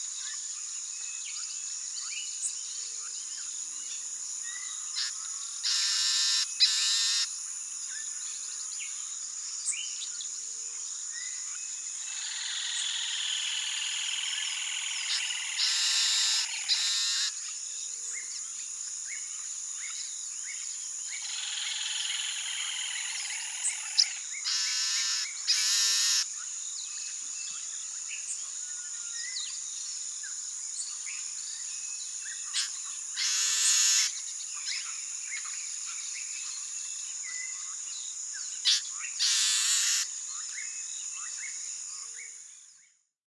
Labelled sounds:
Red-breasted Blackbird (Leistes militaris)
- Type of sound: song